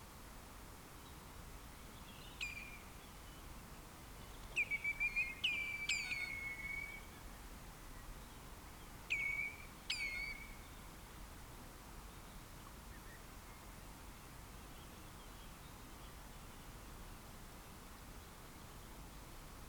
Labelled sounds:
Common Redshank (Tringa totanus)
- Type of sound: call, song
- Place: Dervaig, Argyll and Bute, Scotland, United Kingdom
- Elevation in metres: 0
- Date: 2015-04-15 21:55
- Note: Redshank calls ... not filtered ... open lavalier mics on T bar